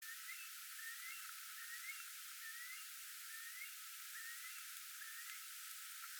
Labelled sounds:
Eurasian Curlew (Numenius arquata)
- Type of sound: flight call
- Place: Khromtau District, Aktobe, Kazakhstan
- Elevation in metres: 260
- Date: 2014-04-28 09:00